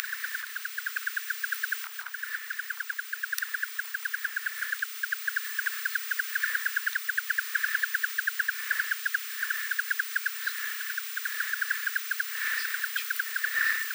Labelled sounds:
Quail-plover (Ortyxelos meiffrenii)
- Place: Kael (near Tip), Mbacké, Région de Diourbel, Senegal
- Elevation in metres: 30
- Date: 2024-02-24 16:30